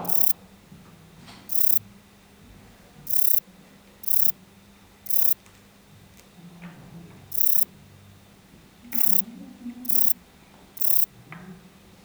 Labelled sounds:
Pterolepis pedata
- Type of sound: calling song